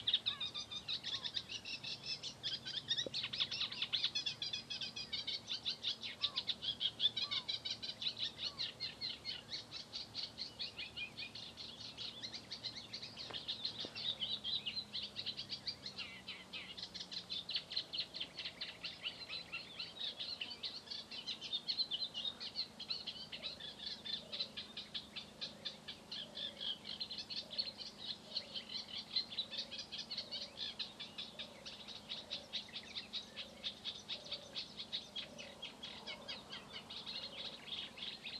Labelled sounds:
Eurasian Reed Warbler (Acrocephalus scirpaceus)
- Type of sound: song
- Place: Caska, Pag, Croatia
- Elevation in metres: 10
- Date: 2016-05-31 08:00